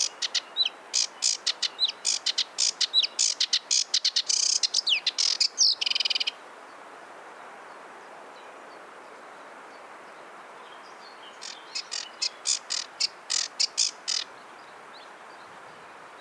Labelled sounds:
Sedge Warbler (Acrocephalus schoenobaenus)
- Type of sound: song